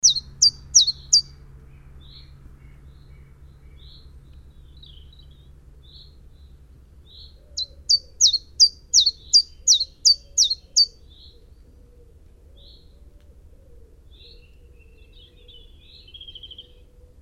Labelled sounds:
Common Chiffchaff (Phylloscopus collybita)
- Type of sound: song
- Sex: male
- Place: Ryedale District (near West Heslerton), North Yorkshire, England, United Kingdom
- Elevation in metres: 160
- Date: 2012-04-07 07:14
- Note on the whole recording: Common chiffchaff soundscape ... parabolic